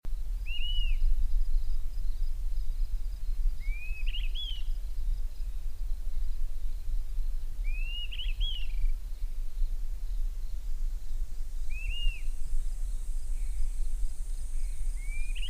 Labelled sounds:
Dusky-capped Flycatcher (Myiarchus tuberculifer)
- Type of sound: call, song
- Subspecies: olivascens
- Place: Portal, Arizona, United States
- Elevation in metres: 1400
- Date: 2008-06-24
- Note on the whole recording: time of recording as "evening"; evening song and calls, including excited interaction calls